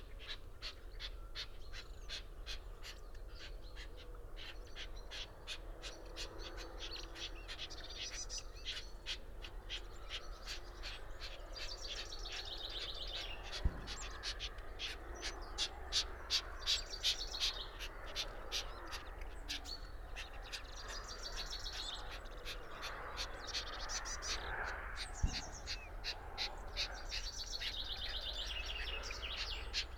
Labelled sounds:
Red-legged Partridge (Alectoris rufa)
- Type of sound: call